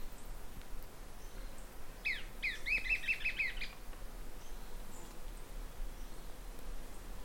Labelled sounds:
Black-capped Piprites (Piprites pileata)
- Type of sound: song
- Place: Itatiaia National Park. Agulhas Negras road, Brazil
- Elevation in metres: 2100
- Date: 2019-03-27 10:45